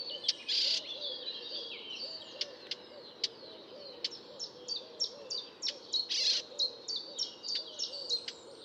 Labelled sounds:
Eurasian Blackcap (Sylvia atricapilla)
- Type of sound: alarm call, call
- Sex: male
- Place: Arrondissement d’Ath (near Bernissart), Hainaut, Région Wallonne, Belgium
- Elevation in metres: 30
- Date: 2023-04-10 11:00